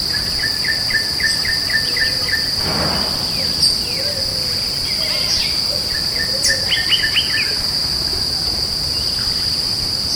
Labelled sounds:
Blue-grey Saltator (Saltator coerulescens)